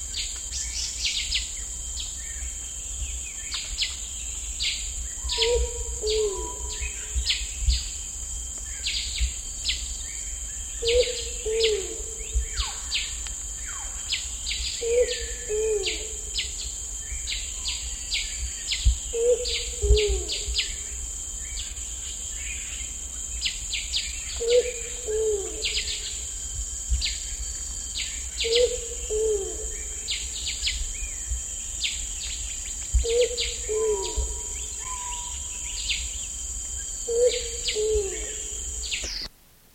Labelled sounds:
Bornean Ground Cuckoo (Carpococcyx radiceus)
- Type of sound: song